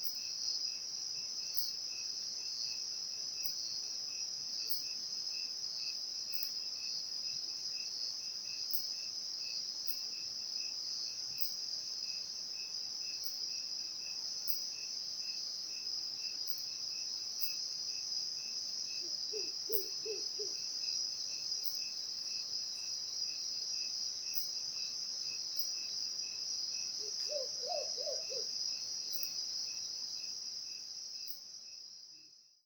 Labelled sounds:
Mottled Owl (Strix virgata)
- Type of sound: song